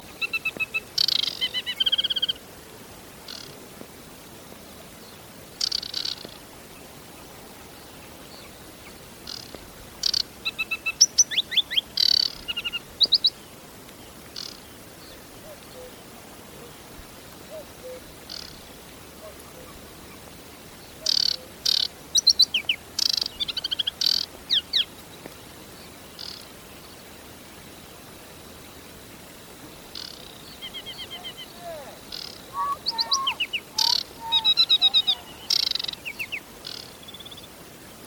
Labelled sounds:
Aquatic Warbler (Acrocephalus paludicola)
- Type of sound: song
- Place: Biebrza Marshes, Poland
- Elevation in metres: 80
- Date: 2007-05-18